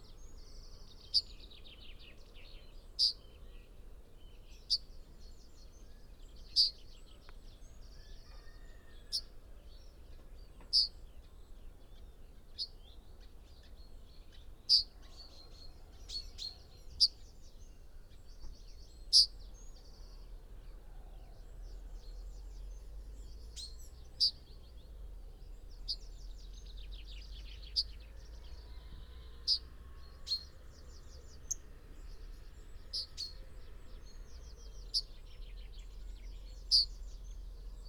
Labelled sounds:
Yellowhammer (Emberiza citrinella)
- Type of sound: call